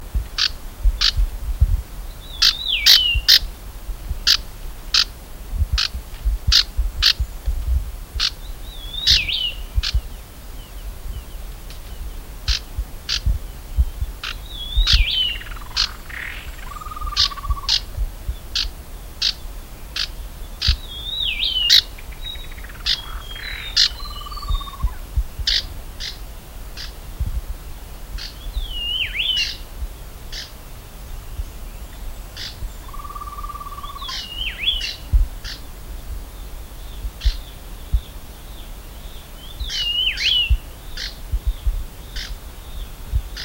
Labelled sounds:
Sunda Bush Warbler (Horornis vulcanius)
- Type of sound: alarm call, song
- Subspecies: vulcanius
- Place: Taman Hidup, Yang Highlands, Gading, Probolinggo, Jawa Timur, Indonesia
- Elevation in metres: 2000
- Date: 1989-06-05 06:32